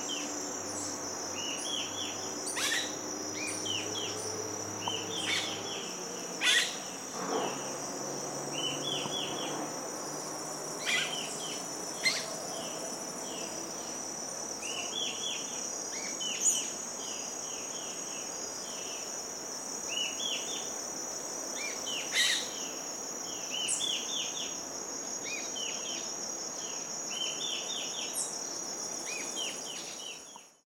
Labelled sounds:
Yellow-rumped Cacique (Cacicus cela)